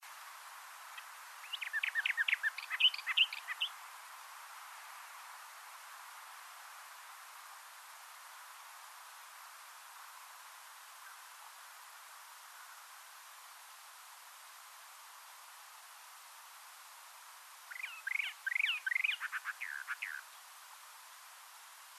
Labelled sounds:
Eastern Orphean Warbler (Curruca crassirostris)
- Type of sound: song
- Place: Parvar, Mahdishahr, Mazandaran Province, Iran
- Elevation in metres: 1900
- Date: 2019-05-02 14:00